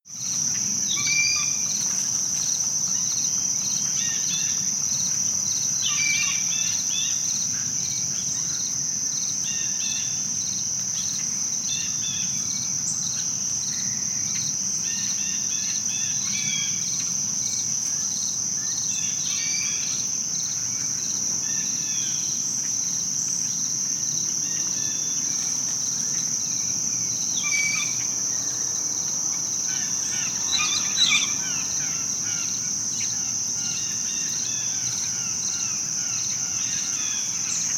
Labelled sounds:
Blue Jay (Cyanocitta cristata)
- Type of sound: call
- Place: Middletown, Monmouth County, New Jersey, United States
- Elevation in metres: 30
- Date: 2017-08-13 06:30
- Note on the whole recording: calls during interactions, several birds. atweedl, jay, stl-stl, whimper. Used high pass filter